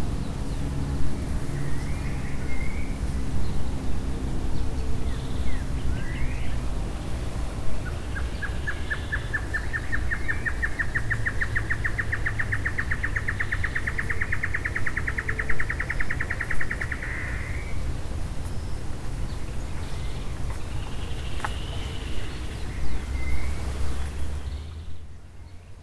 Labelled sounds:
Great Antshrike (Taraba major)
- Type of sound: song